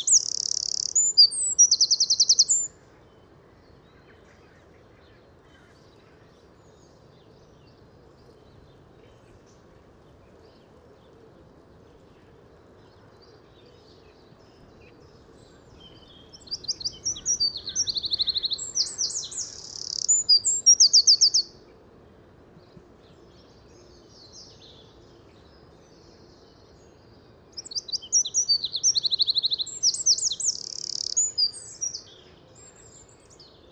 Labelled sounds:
Eurasian Wren (Troglodytes troglodytes)
- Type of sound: song